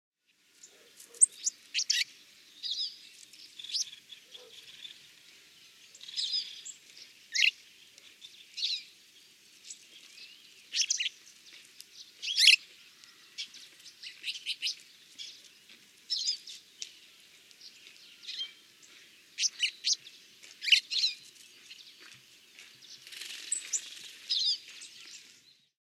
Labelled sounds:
Citron-headed Yellow Finch (Sicalis luteocephala)
- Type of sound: call
- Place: Yavi, Jujuy, Argentina
- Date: 2013-10-17 07:00